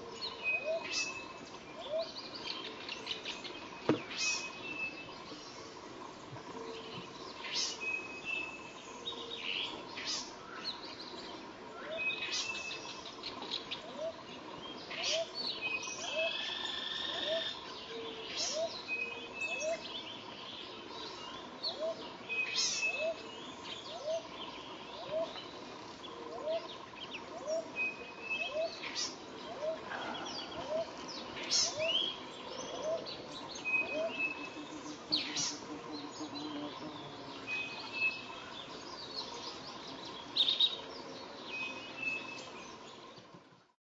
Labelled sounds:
Striped Cuckoo (Tapera naevia)
- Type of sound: song